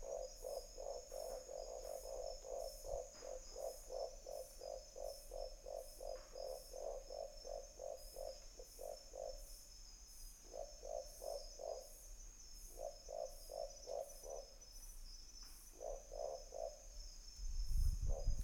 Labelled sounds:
Australian Boobook (Ninox boobook)
- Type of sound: song